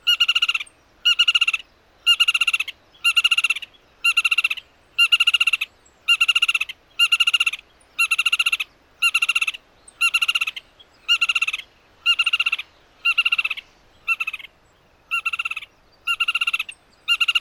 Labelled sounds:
Tschudi's Tapaculo (Scytalopus acutirostris)
- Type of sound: song